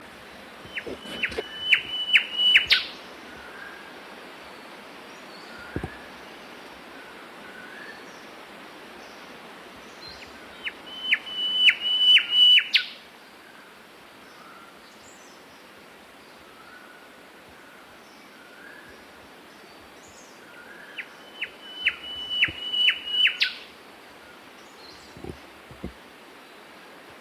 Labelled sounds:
Yellow-throated Whistler (Pachycephala macrorhyncha)
- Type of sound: song
- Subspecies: calliope
- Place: Malahara, Muapitine, Lautem, East Timor
- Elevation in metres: 450
- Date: 2004-11-20 08:00